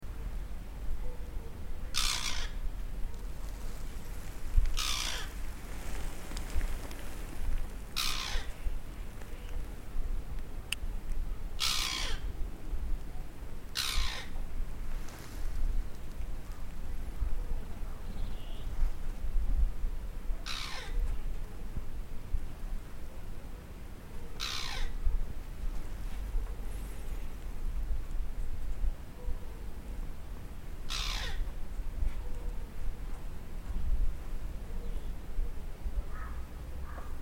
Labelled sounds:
Great Barbet (Psilopogon virens)
- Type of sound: call
- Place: Sarahan, Shimla, Himachal Pradesh, India
- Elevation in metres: 2200
- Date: 2013-01-03 08:00